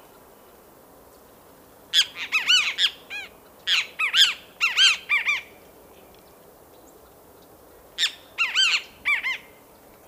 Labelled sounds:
Great Kiskadee (Pitangus sulphuratus)
- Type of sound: call